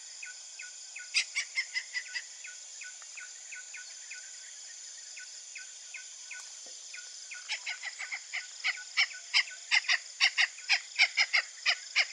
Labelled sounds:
Stork-billed Kingfisher (Pelargopsis capensis)